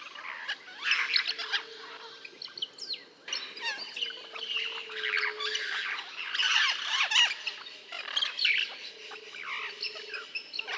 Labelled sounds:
White-fronted Amazon (Amazona albifrons)
- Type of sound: call